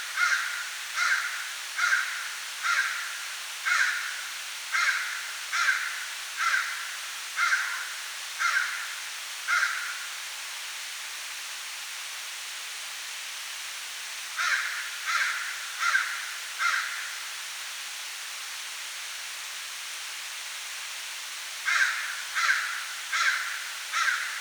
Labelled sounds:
American Crow (Corvus brachyrhynchos)
- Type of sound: call